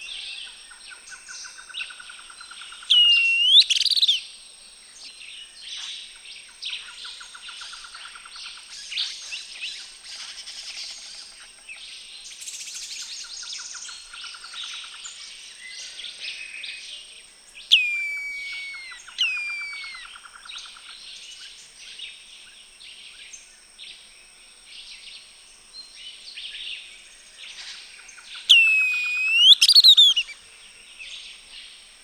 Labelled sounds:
Flammulated Flycatcher (Ramphotrigon flammulatum)
- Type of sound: song